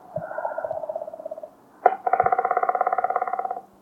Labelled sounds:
Black Woodpecker (Dryocopus martius)
- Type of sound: drumming
- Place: Stainach-Pürgg (near Stambach), Liezen, Steiermark, Austria
- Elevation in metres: 900
- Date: 2022-02-20 07:00